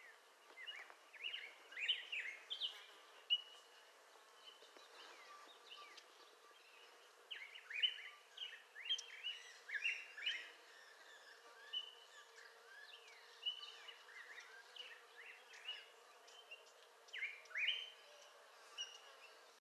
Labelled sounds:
Yellow Grosbeak (Pheucticus chrysopeplus)